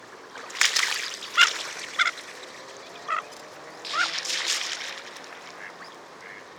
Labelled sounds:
Mandarin Duck (Aix galericulata)
- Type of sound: flight call
- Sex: female
- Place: Gif-sur-Yvette, Essonne, Île-de-France, France
- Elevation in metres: 70
- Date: 2020-03-02 19:30